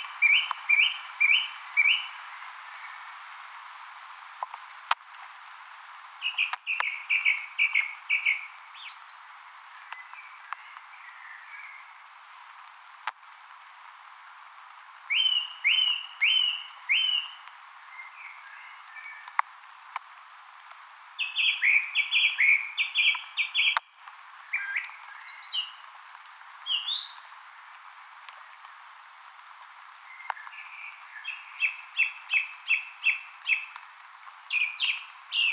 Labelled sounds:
Song Thrush (Turdus philomelos)
- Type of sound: song